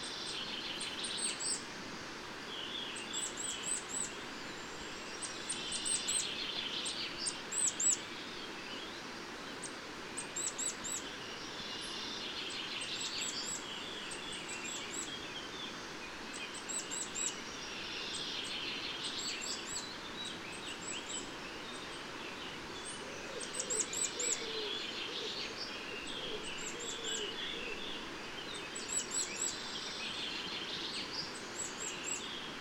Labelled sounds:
Eurasian Nuthatch (Sitta europaea)
- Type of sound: call